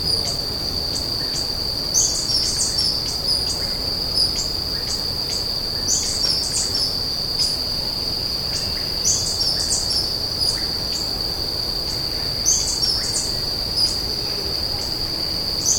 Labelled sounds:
Golden-tailed Sapphire (Chrysuronia oenone)